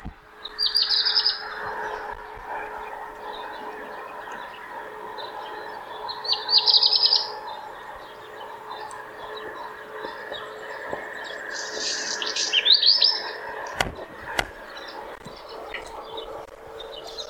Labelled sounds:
Black Redstart (Phoenicurus ochruros)
- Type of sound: song
- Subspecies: gibraltariensis
- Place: Turaŭ, Žytkavicki rajon, Homieĺskaja voblasć, Belarus
- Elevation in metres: 130
- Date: 2019-05-20 06:15